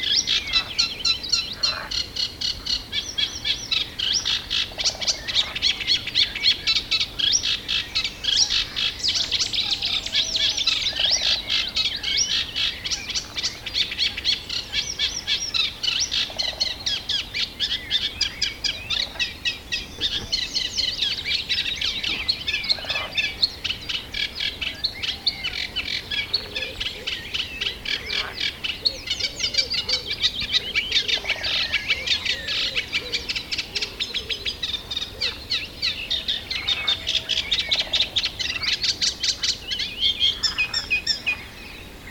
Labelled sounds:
Eurasian Reed Warbler (Acrocephalus scirpaceus)
- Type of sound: song